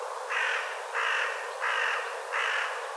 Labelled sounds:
Carrion Crow (Corvus corone)
- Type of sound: call
- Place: Baikal Ringing Station, Tankhoy, Irkutsk, Russian Federation
- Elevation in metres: 440
- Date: 2018-05-28